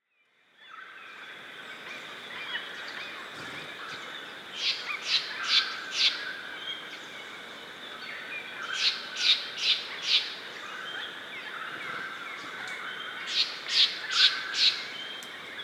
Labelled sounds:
White-naped Honeyeater (Melithreptus lunatus)
- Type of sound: call
- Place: Coorongooba campground, Wollemi NP, New South Wales, Australia
- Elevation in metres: 280
- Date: 2019-03-04 08:00